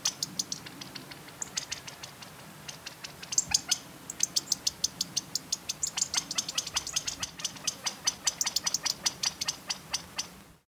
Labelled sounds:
California Quail (Callipepla californica)
- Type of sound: call